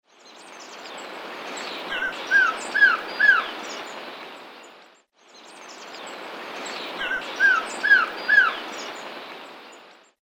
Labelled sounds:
Masked Trogon (Trogon personatus)
- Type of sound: song
- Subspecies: temperatus
- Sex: male
- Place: Azuay: Cajas NP (low), Ecuador
- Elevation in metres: 3100